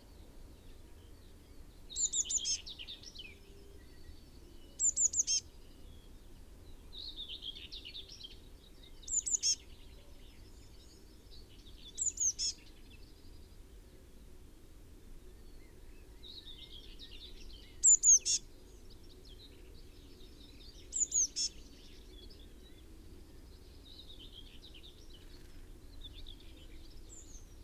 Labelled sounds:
Eurasian Blue Tit (Cyanistes caeruleus)
- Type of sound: call